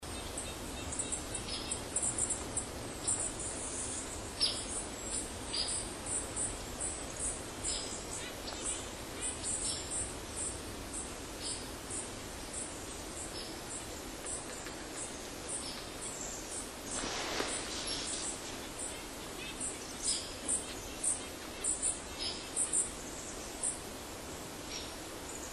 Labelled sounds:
Dark-eyed Junco (Junco hyemalis)
- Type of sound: begging call, call
- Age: juvenile
- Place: Rocky Point Bird Observatory, Metchosin, Vancouver Island, BC, Canada
- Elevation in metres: 0
- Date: 2011-08-23 08:30
- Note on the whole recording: Begging calls from fledgling, plus a few adult calls as it flew in and out to feed fledgling. Louder bits from 0:51, 1:04, 1:12